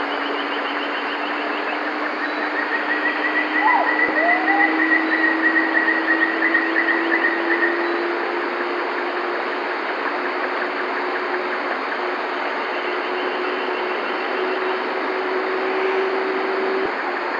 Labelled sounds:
Hose's Broadbill (Calyptomena hosii)
- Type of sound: song